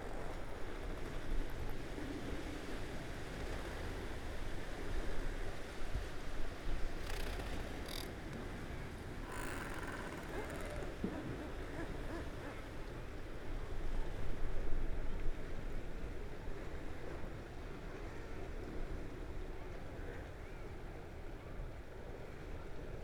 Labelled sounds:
Razorbill (Alca torda)
- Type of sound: call